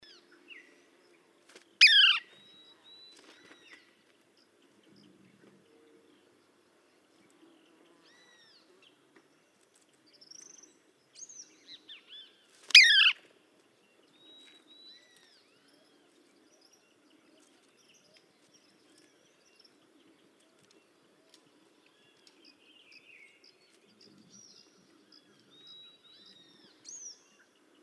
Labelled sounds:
Narrow-billed Woodcreeper (Lepidocolaptes angustirostris)
- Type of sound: call
- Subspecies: bahiae
- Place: Jeremoabo, Brazil
- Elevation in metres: 300
- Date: 2004-03-25 06:11
- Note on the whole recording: Road to Canudos. Caatinga with much cactus